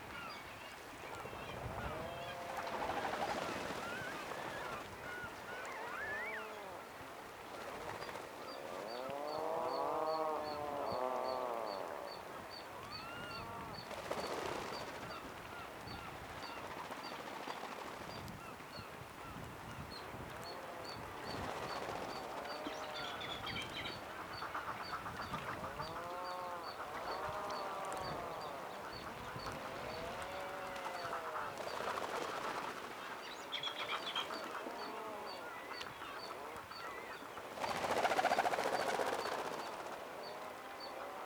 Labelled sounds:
Atlantic Puffin (Fratercula arctica)